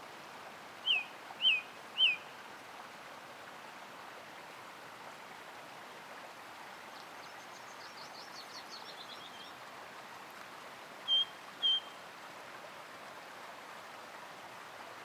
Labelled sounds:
Ring Ouzel (Turdus torquatus)
- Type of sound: song